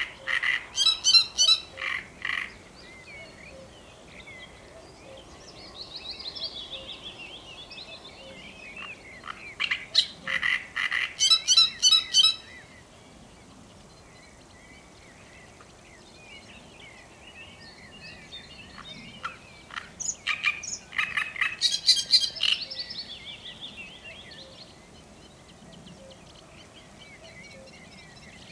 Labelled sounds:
Great Reed Warbler (Acrocephalus arundinaceus)
- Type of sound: song